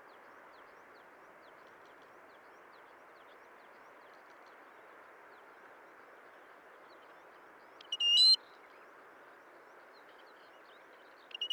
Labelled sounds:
American Golden Plover (Pluvialis dominica)
- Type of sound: alarm call